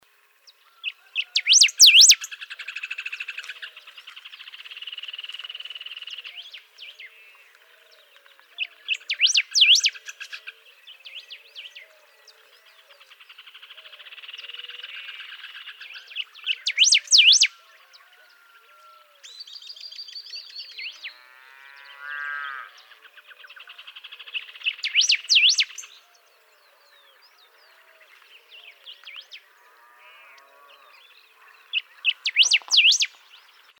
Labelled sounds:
Golden-billed Saltator (Saltator aurantiirostris)
- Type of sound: song
- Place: Barra do Quaraí, Brazil
- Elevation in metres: 70
- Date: 2004-08-26 07:38